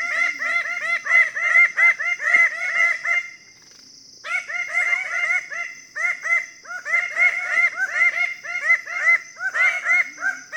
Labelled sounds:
Red Bird-of-paradise (Paradisaea rubra)
- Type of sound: song